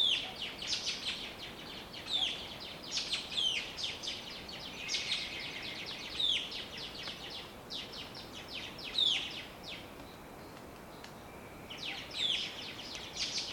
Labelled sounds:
White-capped Tanager (Sericossypha albocristata)